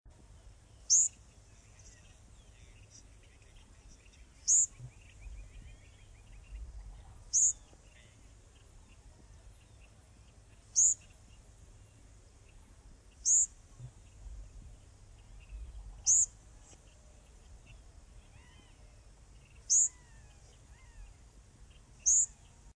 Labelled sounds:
Rufous-collared Sparrow (Zonotrichia capensis)
- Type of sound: begging call
- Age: juvenile
- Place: Estancia La Candelaria, Buenos Aires, Argentina
- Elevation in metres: 30
- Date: 1979-03-24 16:00
- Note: Calls from a recently fledged chick